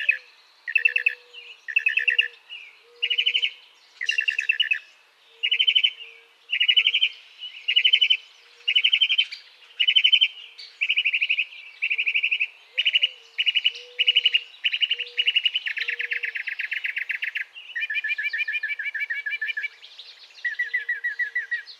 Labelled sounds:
Northern Mockingbird (Mimus polyglottos)
- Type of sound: song